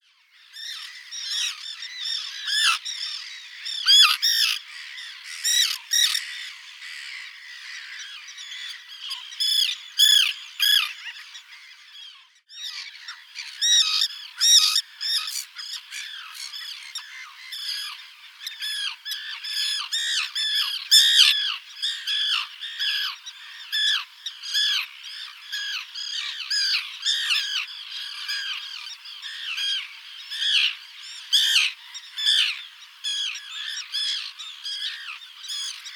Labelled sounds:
Common Tern (Sterna hirundo)
- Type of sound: alarm call, call, flight call
- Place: Neufelder Koog, Dithmarschen, Schleswig-Holstein, Germany
- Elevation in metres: 0
- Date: 2013-07-18 06:13